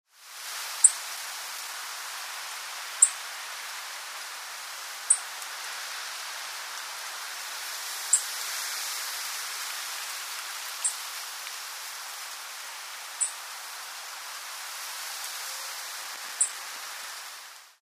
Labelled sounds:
Yellow-browed Bunting (Emberiza chrysophrys)
- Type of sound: call
- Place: Taiwan Pratas Island, Taiwan
- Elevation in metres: 1
- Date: 2010-11-03 10:30